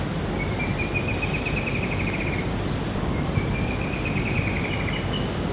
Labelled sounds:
Pygmy Antwren (Myrmotherula brachyura)
- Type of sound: song
- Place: Cocha Cashu Biological Station, Manu National Park, Peru
- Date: 2001-08-17
- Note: Recording (but not sound of interest) edited. two bursts, 2.5 secs cut out from in between them. Habitat: Evergreen lowland forest, Flood plain forest. Ref: CC3A15